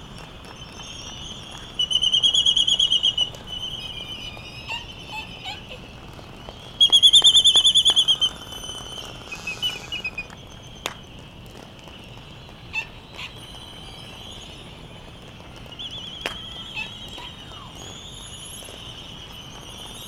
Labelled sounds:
Laysan Albatross (Phoebastria immutabilis)